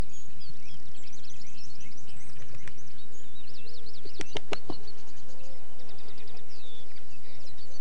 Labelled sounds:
Common Wood Pigeon (Columba palumbus)
- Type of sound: wing-claps
- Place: Tacumshane, Wexford, County Wexford, Ireland
- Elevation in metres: 0
- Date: 2022-05-24 07:30